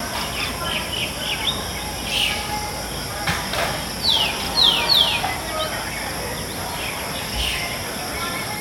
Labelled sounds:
White-headed Starling (Sturnia erythropygia)
- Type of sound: call
- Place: South Andaman, Andaman and Nicobar Islands, India
- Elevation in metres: 20
- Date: 2019-08-13 06:00